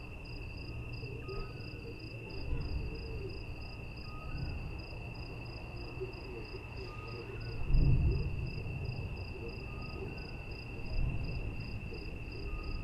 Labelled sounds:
Eurasian Scops Owl (Otus scops)
- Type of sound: song